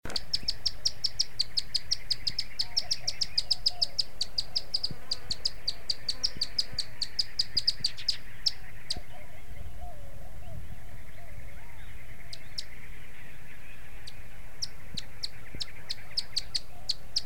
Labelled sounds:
Verdin (Auriparus flaviceps)
- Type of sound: call, calls (chip series)
- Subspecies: lamprocephalus
- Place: Punta Arena, Baja Sur, Mexico
- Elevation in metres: 5
- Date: 2007-03-21 07:30